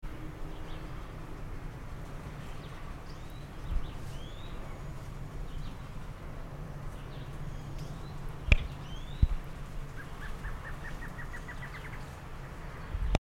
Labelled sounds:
Ochre-cheeked Spinetail (Synallaxis scutata)
- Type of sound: call
- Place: Israelândia, Israelândia, Goiás, Brazil
- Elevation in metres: 420
- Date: 2016-12-03 08:30
- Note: In dry forest atop Pesque-Pague Pirarucu, with Erika Cristina Valadão and Márcia Pâmela Carvalho